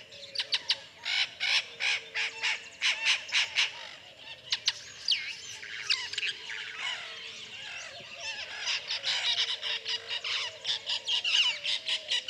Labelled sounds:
White-fronted Amazon (Amazona albifrons)
- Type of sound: call